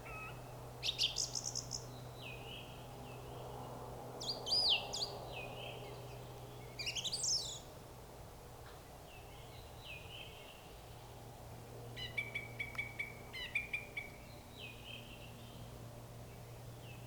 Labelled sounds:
Song Thrush (Turdus philomelos)
- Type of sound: song